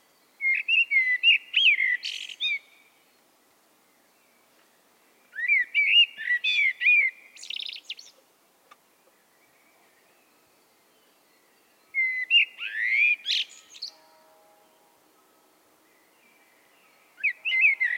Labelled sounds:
Common Blackbird (Turdus merula)
- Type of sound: song